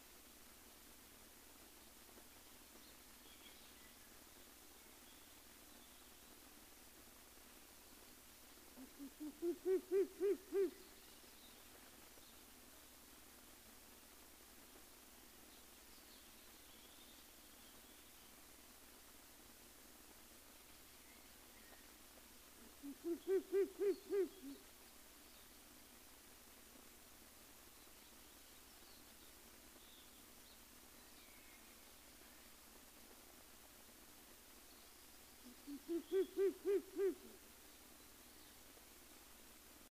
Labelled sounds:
Ural Owl (Strix uralensis)
- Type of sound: song